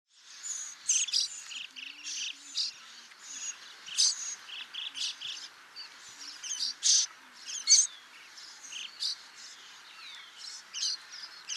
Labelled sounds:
Grey-capped Social Weaver (Pseudonigrita arnaudi)
- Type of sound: call
- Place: South of Yabello, Ethiopia
- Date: 2015-12-15 12:00